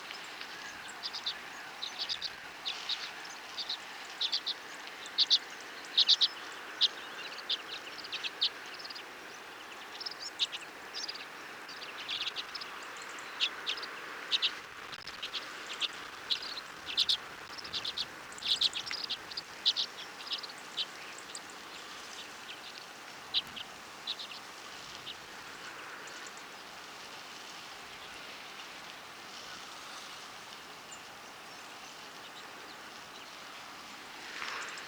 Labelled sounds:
Common Redpoll (Acanthis flammea)
- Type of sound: flight call
- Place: Arrondissement de Quimper (near Cléden-Cap-Sizun), Finistere, Brittany, France
- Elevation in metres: 40
- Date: 2023-12-06 08:30